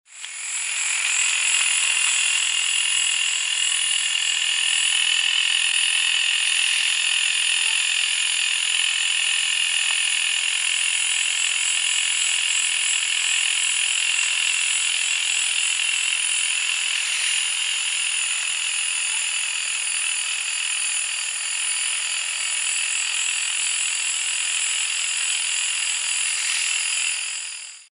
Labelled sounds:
Cinnamon-rumped Foliage-gleaner (Philydor pyrrhodes)
- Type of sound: call, rattle call
- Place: Orellana: 'Yuturi Lodge', s-bank Río Napo, Ecuador
- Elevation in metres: 220